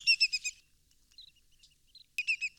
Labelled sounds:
Greater Yellowlegs (Tringa melanoleuca)
- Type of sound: alarm call, flight call
- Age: adult
- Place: Topolobampo, Ahome, Sinaloa, Mexico
- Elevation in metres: 0
- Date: 2020-03-03 08:30